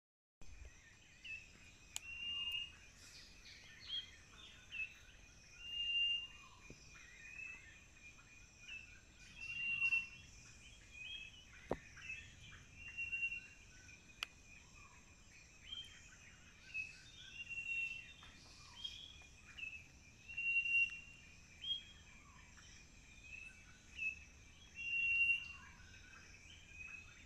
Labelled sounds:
Pale-breasted Illadopsis (Illadopsis rufipennis)
- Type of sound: song
- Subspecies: extrema
- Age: adult
- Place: Zortarpa, Yarmein, Nimba, Liberia
- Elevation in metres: 500
- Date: 2021-04-12 07:18